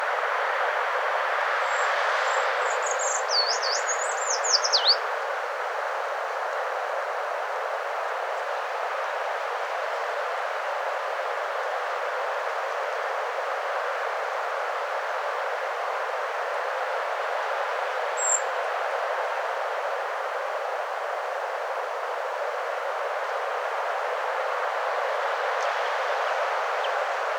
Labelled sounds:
Eurasian Treecreeper (Certhia familiaris)
- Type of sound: call, song
- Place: Zonza, Corse-du-Sud, Corse, France
- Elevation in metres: 1300
- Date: 2021-03-02 11:00